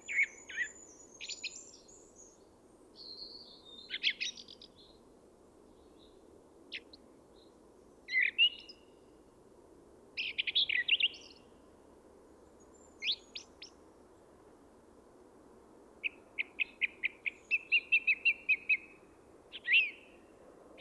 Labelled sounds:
Song Thrush (Turdus philomelos)
- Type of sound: song